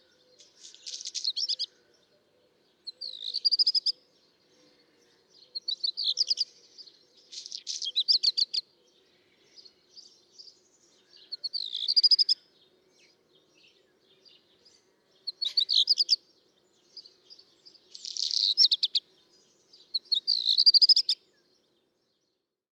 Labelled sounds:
Black Redstart (Phoenicurus ochruros)
- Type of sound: song